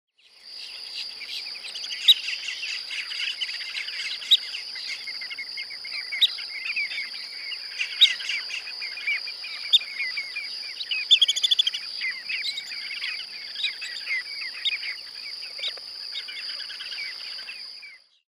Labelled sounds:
Long-billed Dowitcher (Limnodromus scolopaceus)
- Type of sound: call, flight call
- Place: Viera Wetlands, Florida, United States
- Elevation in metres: 10
- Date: 2014-04-06 08:30
- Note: flight at end, with many calling Lesser Yellowlegs which includes the soft trills on mudflats created by drying up sewage ponds